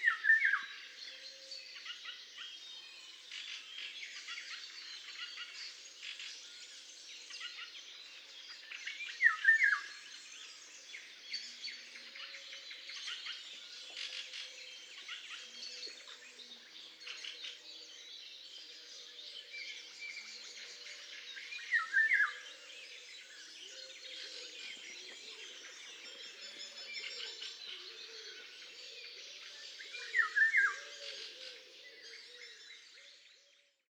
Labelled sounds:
Eurasian Golden Oriole (Oriolus oriolus)
- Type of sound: song